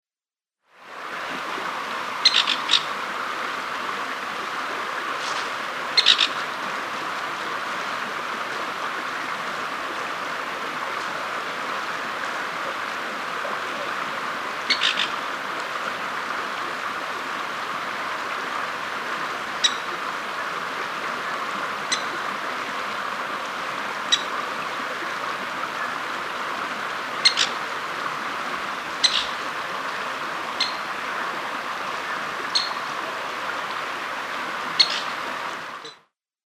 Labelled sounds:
Fulvous-breasted Woodpecker (Dendrocopos macei)
- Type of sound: call
- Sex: female
- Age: adult
- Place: Godawari Botanical Garden, Nepal
- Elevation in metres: 1500
- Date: 1992-02-25 15:30